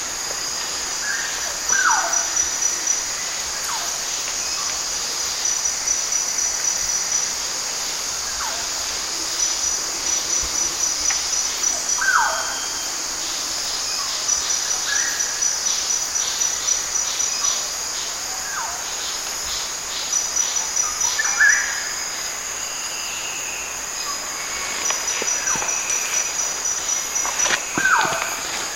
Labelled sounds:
Dusky-brown Oriole (Oriolus phaeochromus)
- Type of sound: song
- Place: Weda, Central Halmahera, North Maluku, Indonesia
- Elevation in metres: 200
- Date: 2013-09-16 09:00